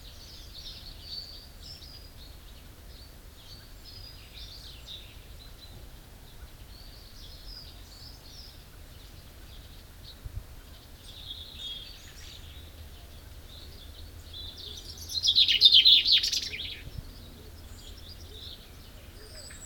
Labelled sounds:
Common Chaffinch (Fringilla coelebs)